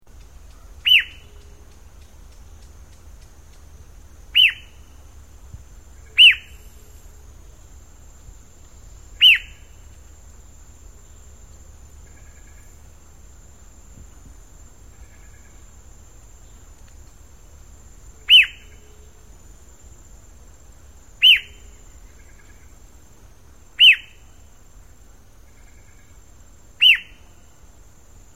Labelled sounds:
Fawn-breasted Wren (Cantorchilus guarayanus)
- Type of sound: alarm call
- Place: Guus Knijnenburg's Farm, Santa Cruz, Bolivia
- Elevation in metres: 275
- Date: 1994-02-12 11:30